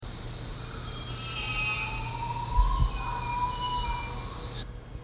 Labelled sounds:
Papuan Pitta (Erythropitta macklotii)
- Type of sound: song
- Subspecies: finschii
- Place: D'Entrecasteaux Archipelago, Fergusson, Nade, Papua New Guinea
- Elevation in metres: 20